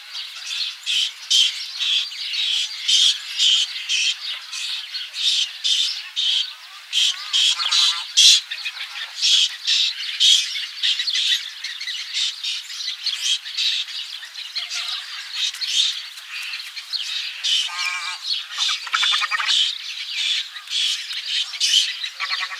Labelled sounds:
Little Egret (Egretta garzetta)
- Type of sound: begging call
- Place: Saintes-Maries-de-la-Mer, Bouches-du-Rhône, Provence-Alpes-Côte d'Azur, France
- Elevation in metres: 0
- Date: 2017-05-26 14:00